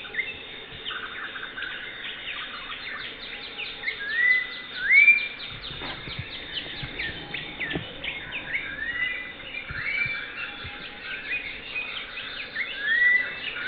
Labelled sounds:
Tanzanian Illadopsis (Illadopsis distans)